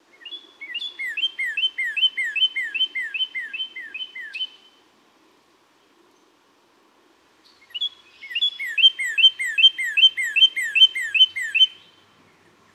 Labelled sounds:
Northern Cardinal (Cardinalis cardinalis)
- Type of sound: song, subsong
- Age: adult
- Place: Upper Queen's Park Stratford (near Stratford), Perth County, Ontario, Canada
- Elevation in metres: 360
- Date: 2019-04-12 09:00
- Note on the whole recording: Homemade parabolic using EM172s